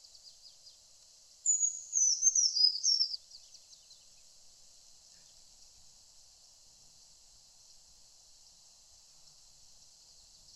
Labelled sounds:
Brown Creeper (Certhia americana)
- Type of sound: song